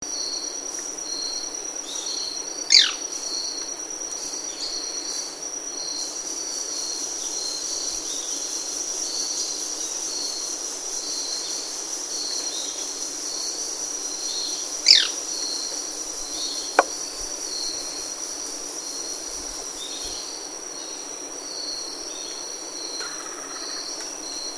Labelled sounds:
White-bearded Manakin (Manacus manacus)
- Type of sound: call
- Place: Taquara - Belmonte, Bahia, Brazil
- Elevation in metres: 220
- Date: 2014-05-29 06:30
- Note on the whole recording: FCF01019 - Fonoteca Casa da Floresta